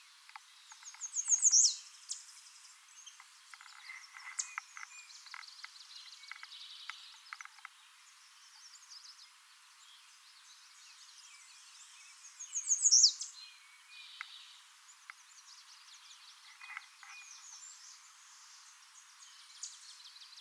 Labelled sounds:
American Redstart (Setophaga ruticilla)
- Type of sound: song